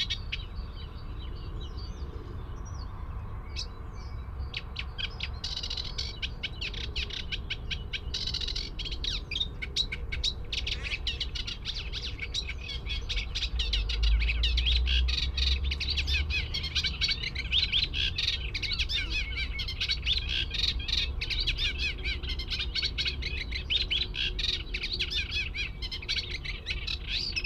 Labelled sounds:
Eurasian Reed Warbler (Acrocephalus scirpaceus)
- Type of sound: song